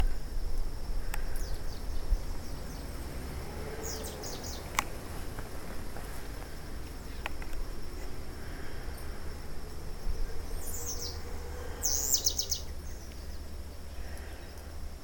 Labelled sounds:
Green Warbler-Finch (Certhidea olivacea)
- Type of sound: song
- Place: Los Gemelos, Islas Galápagos, Ecuador
- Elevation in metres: 600
- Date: 2018-11-08 16:00